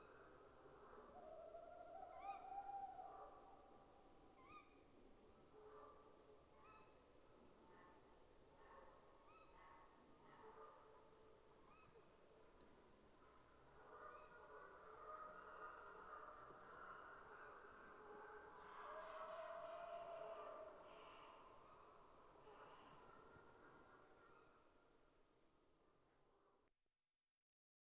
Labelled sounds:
Tawny Owl (Strix aluco)